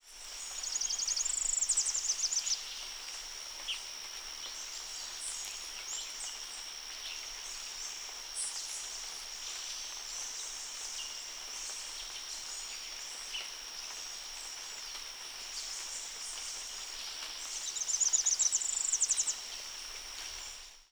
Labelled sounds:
Tropical Parula (Setophaga pitiayumi)
- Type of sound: song
- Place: San Miguel de los Bancos (near Escalera), Cantón San Miguel de Los Bancos, Pichincha, Ecuador
- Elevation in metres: 750
- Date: 2023-11-19 09:08